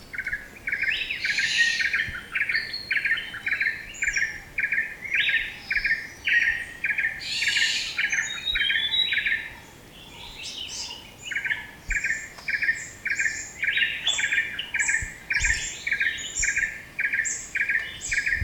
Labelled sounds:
Blue-eared Barbet (Psilopogon duvaucelii)
- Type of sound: song
- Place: Sai Yok, Sai Yok District, Kanchanaburi, Thailand
- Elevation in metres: 90
- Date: 2022-02-06 09:00